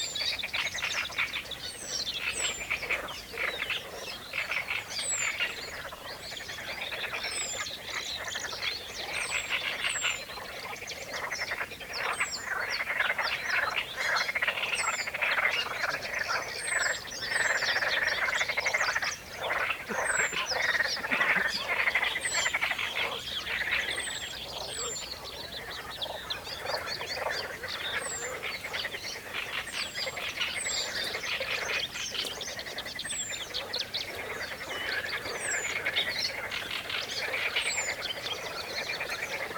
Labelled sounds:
Eurasian Penduline Tit (Remiz pendulinus)
- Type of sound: call
- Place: Dombarovsky District, Orenburgskaya oblast, Russian Federation
- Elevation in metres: 280
- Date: 2014-05-18 06:00